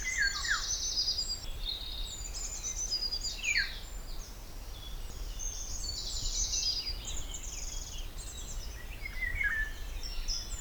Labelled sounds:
Eurasian Golden Oriole (Oriolus oriolus)
- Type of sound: song